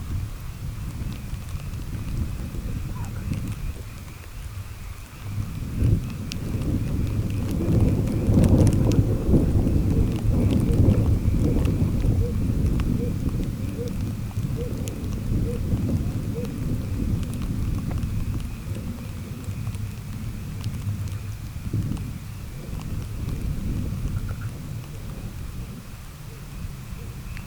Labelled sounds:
Von Schrenck's Bittern (Ixobrychus eurhythmus)